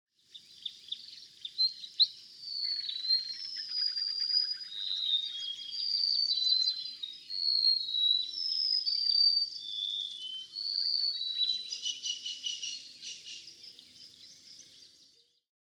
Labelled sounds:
Golden-bellied Gerygone (Gerygone sulphurea)
- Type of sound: song
- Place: Kuala Selangor, Selangor., Malaysia
- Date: 2014-06-07 18:00